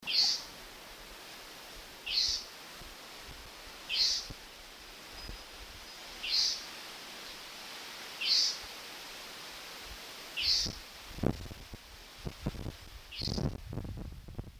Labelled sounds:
Yellow-green Vireo (Vireo flavoviridis)
- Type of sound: alarm call
- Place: Hato Nuevo, Chinandega, Nicaragua
- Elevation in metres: 20
- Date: 2015-08-19 09:00